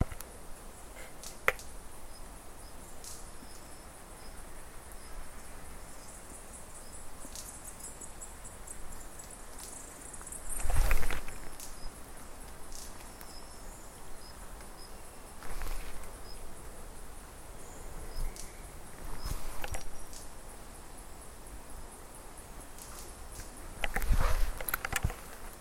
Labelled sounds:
Bronze-olive Pygmy Tyrant (Pseudotriccus pelzelni)
- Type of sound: wing snap
- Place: Milpe Garden, Ecuador
- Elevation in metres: 1100
- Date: 2010-09-23 09:26